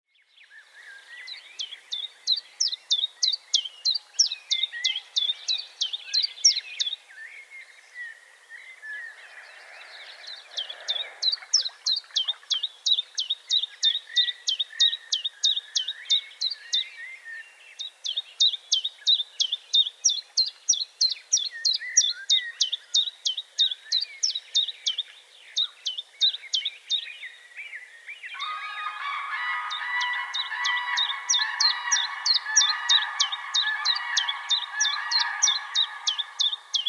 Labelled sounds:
Common Chiffchaff (Phylloscopus collybita)
- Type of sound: song
- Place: Lümanda vald, Saaremaa, Estonia
- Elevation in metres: 0
- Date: 2017-05-10 07:16